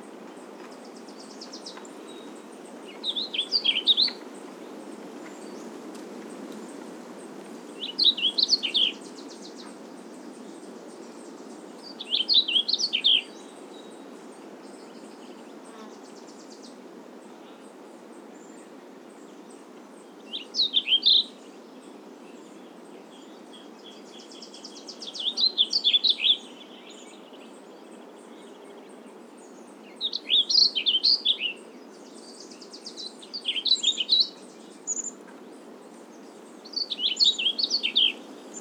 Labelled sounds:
Warbling Vireo (Vireo gilvus)
- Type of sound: song